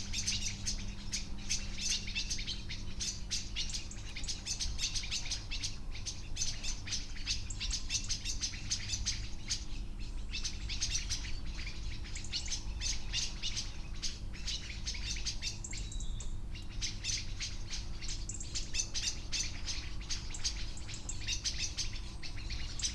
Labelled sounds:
Common Blackbird (Turdus merula)